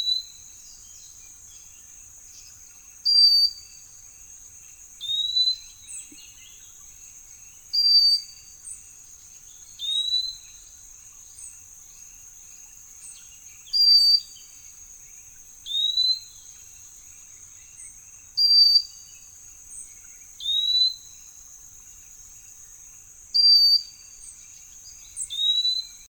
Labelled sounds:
Pygmy Cupwing (Pnoepyga pusilla)
- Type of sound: song